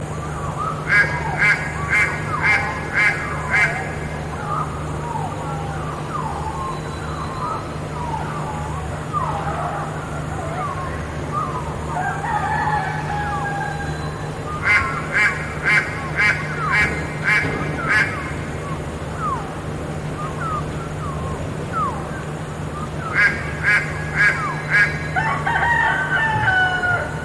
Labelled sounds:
Torresian Crow (Corvus orru)
- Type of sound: song
- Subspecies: orru
- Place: Tangguh, West Papua, Indonesia
- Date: 2002-03-31 06:50